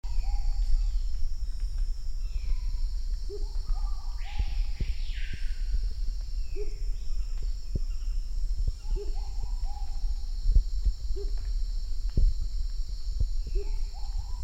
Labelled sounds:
Rufous Motmot (Baryphthengus martii)
- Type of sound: call
- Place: Novo Progresso, state of Pará., Brazil
- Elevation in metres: 240
- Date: 2010-11-28 08:00